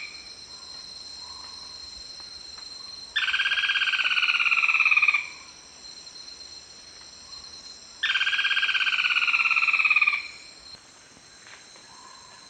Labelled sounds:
Olive-backed Foliage-gleaner (Automolus infuscatus)
- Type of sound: song